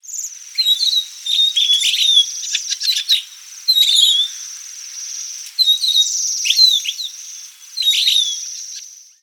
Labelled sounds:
Pine Grosbeak (Pinicola enucleator)
- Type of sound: call
- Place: Staupshaugen, Levanger, Nord-Trøndelag, Norway
- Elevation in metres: 20
- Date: 2020-12-28 12:30